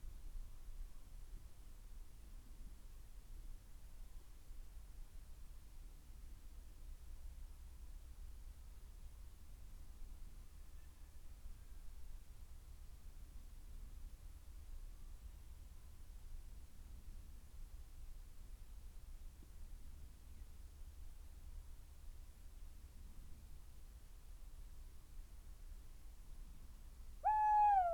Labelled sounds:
Tawny Owl (Strix aluco)
- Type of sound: call